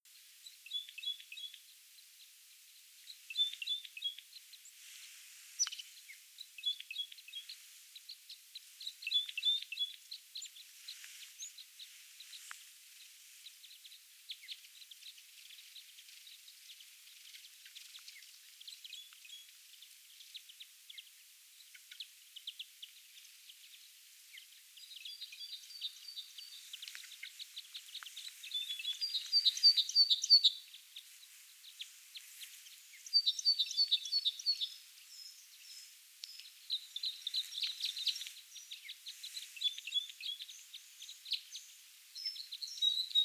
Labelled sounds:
Red Crossbill (Loxia curvirostra)
- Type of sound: song
- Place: Málaga, Málaga, Andalucía, Spain
- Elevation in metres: 900
- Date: 2017-10-12 09:00
- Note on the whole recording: noisefilter en highpassfilter ca 20 birds in top of the trees, mountainforest, with pinetrees